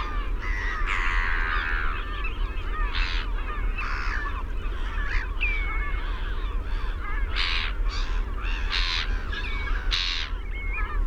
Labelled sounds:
Black-headed Gull (Chroicocephalus ridibundus)
- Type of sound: call